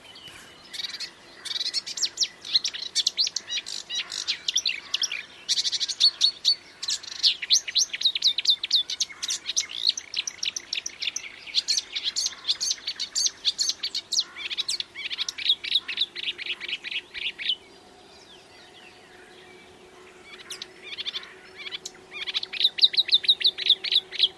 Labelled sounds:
Marsh Warbler (Acrocephalus palustris)
- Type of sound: song
- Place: Uhti, Ülenurme Parish, Tartu maakond, Estonia
- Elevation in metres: 40
- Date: 2015-05-30 07:00
- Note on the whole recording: Noise removal with Audacity. Lots of traffic on the background